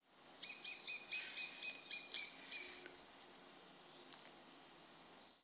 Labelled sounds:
Lesser Spotted Woodpecker (Dryobates minor)
- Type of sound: song
- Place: Baggböle, Umeå, Västerbottens län, Sweden
- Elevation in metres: 10
- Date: 2020-02-12 13:00